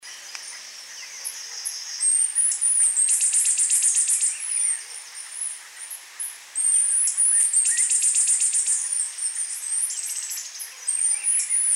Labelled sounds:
Chestnut-capped Brushfinch (Arremon brunneinucha)
- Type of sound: Song
- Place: Laguna de Pedro Palo, Tena, Cundinamarca, Colombia
- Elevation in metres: 2150
- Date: 2000-04-15 14:13